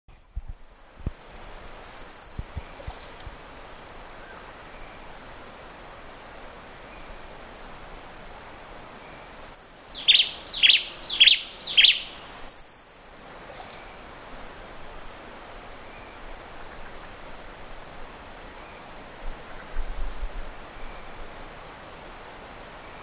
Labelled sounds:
Cabanis's Wren (Cantorchilus modestus)
- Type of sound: song
- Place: Fince de Santa Theresa del Mogoton, Nueva Segovia, Nicaragua
- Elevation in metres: 1500
- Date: 2016-06-16 07:00